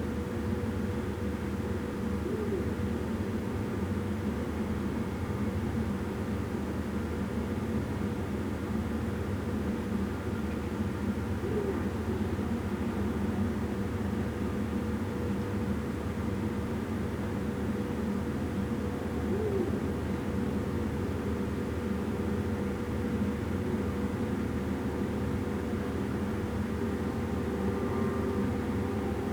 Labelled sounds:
Eurasian Eagle-Owl (Bubo bubo)
- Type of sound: song